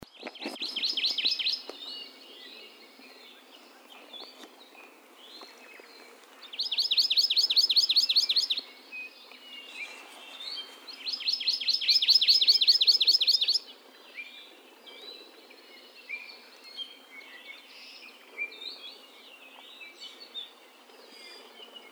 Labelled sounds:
Hawaii Amakihi (Chlorodrepanis virens)
- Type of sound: song
- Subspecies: virens
- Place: Hakalau NWR, E slope Mauna Kea, Hawai'i (Big Island), HA, United States
- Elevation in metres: 1900
- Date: 2008-03-23 15:30